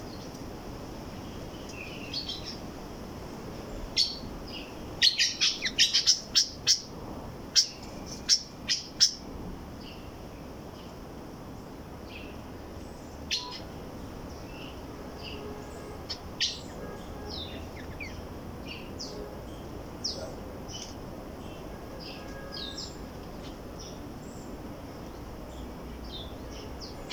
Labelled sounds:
Compact Weaver (Ploceus superciliosus)
- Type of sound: call, song
- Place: Gwarinpa Estate, Abuja, Federal Capital Territory, Nigeria
- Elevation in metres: 460
- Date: 2020-12-19 13:00